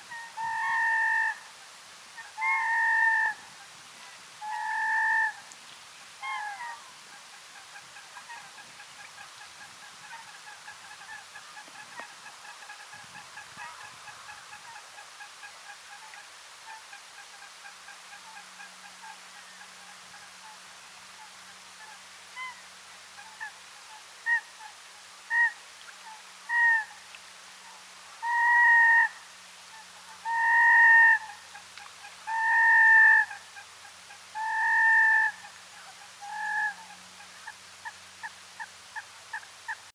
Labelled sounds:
Great Grebe (Podiceps major)
- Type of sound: call